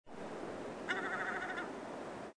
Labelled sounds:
Yellow-legged Gull (Larus michahellis)
- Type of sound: song
- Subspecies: atlantis
- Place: Montaña Clara, Lanzarote, Las Palmas, Canary Islands, Spain
- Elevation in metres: 200
- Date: 2020-02-02 05:00